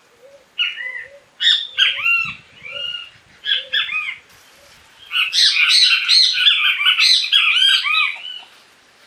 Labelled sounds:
Great Kiskadee (Pitangus sulphuratus)
- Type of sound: song
- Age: adult
- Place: Silvânia, Goiás, Floresta Nacional de Silvânia., Brazil
- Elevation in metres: 950
- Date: 2022-03-11 9:02